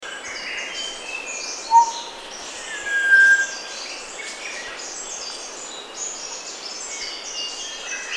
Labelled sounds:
Black-fronted Bushshrike (Chlorophoneus nigrifrons)
- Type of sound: call
- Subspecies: nigrifrons
- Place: Chowo Forest patch, Nyika NP, Malawi
- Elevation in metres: 2200
- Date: 2015-12-01 06:54
- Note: Probably same bird as XC364790